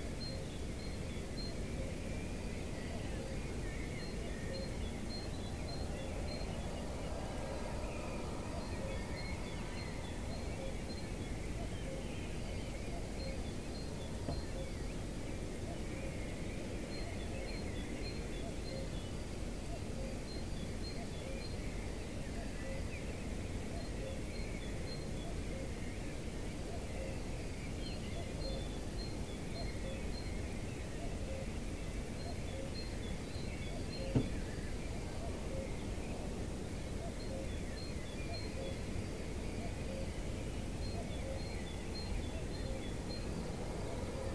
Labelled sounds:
Common Cuckoo (Cuculus canorus)
- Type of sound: call